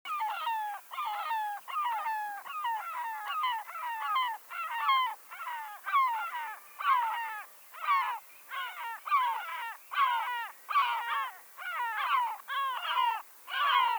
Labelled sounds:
Yellow-legged Gull (Larus michahellis)
- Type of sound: alarm call, call, flight call
- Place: Kiesgrube Thaining, Landsberg/Lech (near Vilgertshofen), Oberbayern, Bayern, Germany
- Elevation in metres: 700
- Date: 2019-03-22 16:57
- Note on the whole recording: Three Gulls as seldom guests in this gravel pit, flying, sitting, flying again, suddenly calling these series of calls. Very interesting the last, softer part